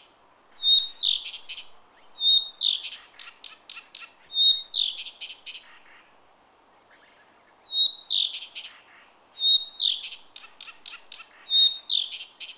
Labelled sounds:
Blyth's Reed Warbler (Acrocephalus dumetorum)